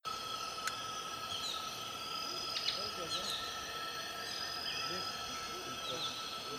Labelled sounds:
Red-billed Pied Tanager (Lamprospiza melanoleuca)
- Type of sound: song
- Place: Trilha da castanheira - FLONA de Carajás, Brazil
- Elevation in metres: 700
- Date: 2023-09-10 6:00